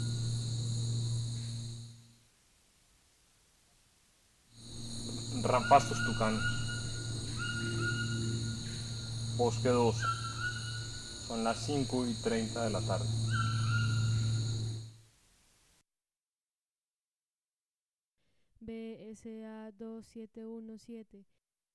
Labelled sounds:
White-throated Toucan (Ramphastos tucanus)
- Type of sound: song